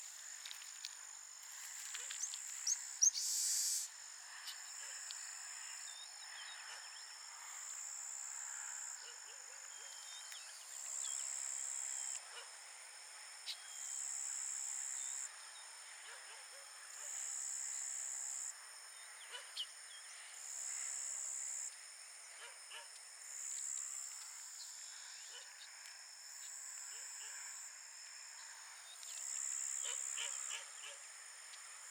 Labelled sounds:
Red-breasted Blackbird (Leistes militaris)
- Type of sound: call, song
- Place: Barcelona de Indios, Bolívar, Colombia
- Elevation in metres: 2
- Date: 2016-12-05 06:15